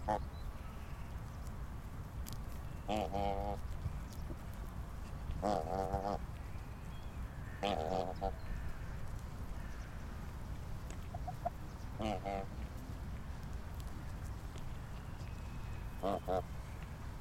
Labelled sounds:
Greylag Goose (Anser anser)
- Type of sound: call